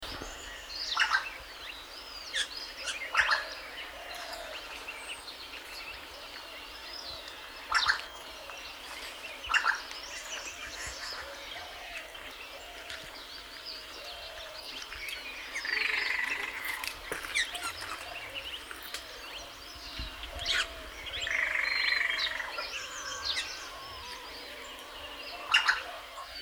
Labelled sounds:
Grey Treepie (Dendrocitta formosae)
- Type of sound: call
- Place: Bhimtal, Nainital, Uttarakhand, India
- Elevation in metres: 1500
- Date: 2016-04-04 07:30